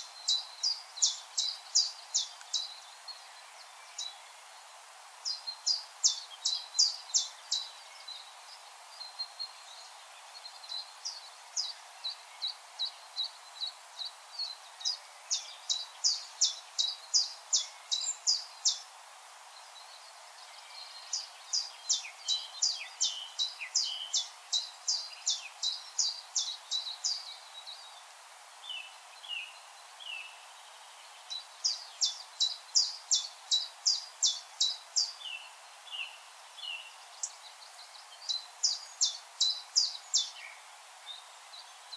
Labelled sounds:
Common Chiffchaff (Phylloscopus collybita)
- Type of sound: song